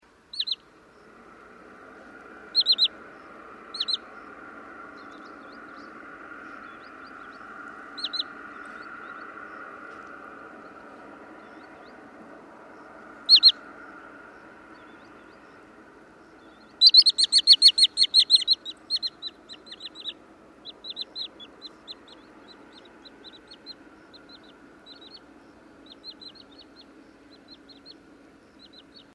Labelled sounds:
Wood Sandpiper (Tringa glareola)
- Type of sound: alarm call, call
- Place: Llacunes de Montral, Spain
- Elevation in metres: 240
- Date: 2018-08-23 09:30